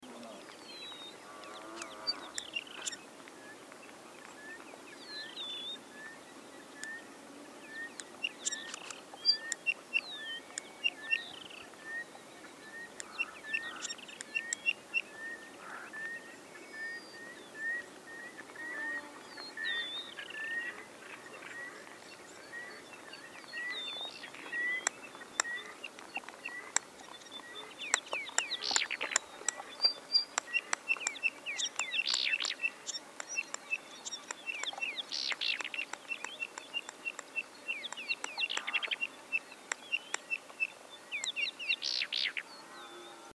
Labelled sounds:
Desert Cisticola (Cisticola aridulus)
- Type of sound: song
- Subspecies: caliginus
- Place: Faan Meintjes Nature Reserve (near Klerksdorp), Southern DC, North West, South Africa
- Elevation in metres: 1400
- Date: 2019-10-28 06:16